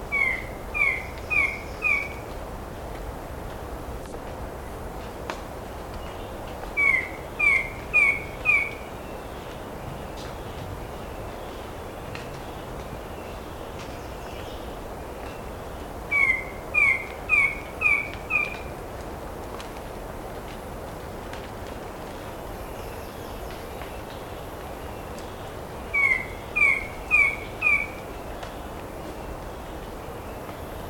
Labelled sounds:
Uniform Antshrike (Thamnophilus unicolor)